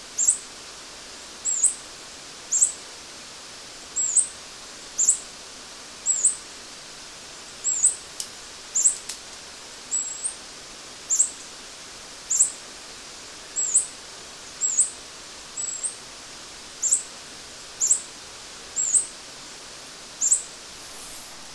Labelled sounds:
White-throated Daggerbill (Schistes albogularis)
- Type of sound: song